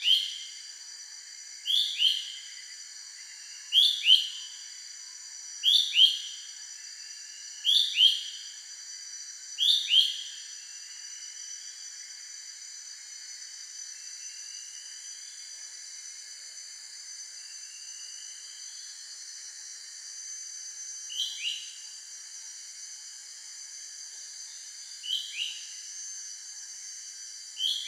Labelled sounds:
Malaysian Hawk-Cuckoo (Hierococcyx fugax)
- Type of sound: song
- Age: adult
- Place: Panti Bird Sanctuary, Johor, Malaysia
- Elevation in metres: 10
- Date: 2024-03-16 11:00